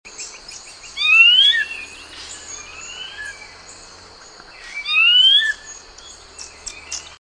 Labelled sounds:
Clay-colored Thrush (Turdus grayi)
- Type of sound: song
- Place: Rancho Naturalista, Costa Rica
- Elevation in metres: 900
- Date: 2004-03-08